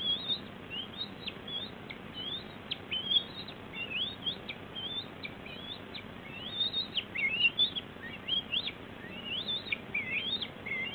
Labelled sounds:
Crested Honey Buzzard (Pernis ptilorhynchus)
- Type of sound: begging call